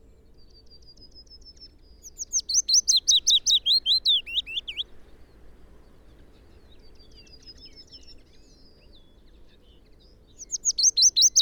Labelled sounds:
Willow Warbler (Phylloscopus trochilus)
- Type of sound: song